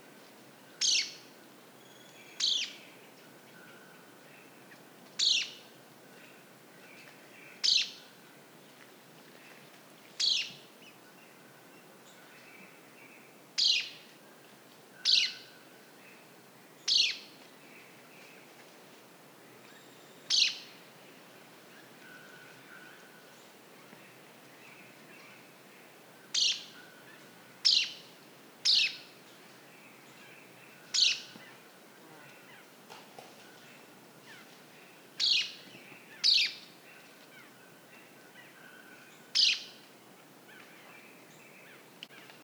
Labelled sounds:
Black-capped Foliage-gleaner (Philydor atricapillus)
- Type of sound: call